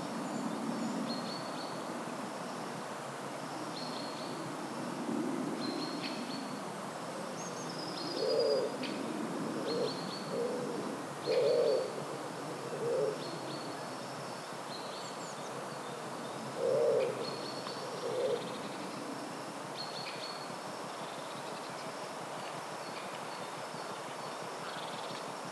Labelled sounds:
Common Wood Pigeon (Columba palumbus)